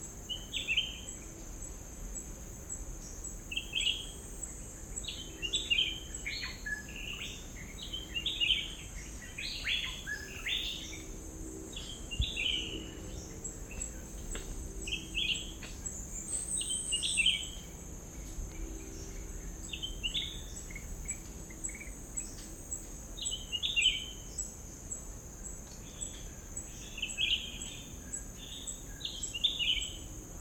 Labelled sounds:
Blue-winged Leafbird (Chloropsis moluccensis)
- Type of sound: song
- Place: Rifle Range Link, CCNR, Singapore
- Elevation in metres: 50
- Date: 2022-02-27 08:00